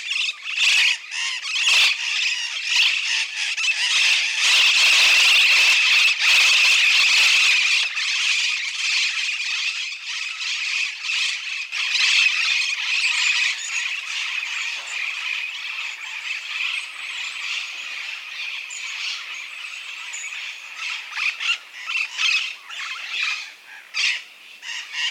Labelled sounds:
Slender-billed Parakeet (Enicognathus leptorhynchus)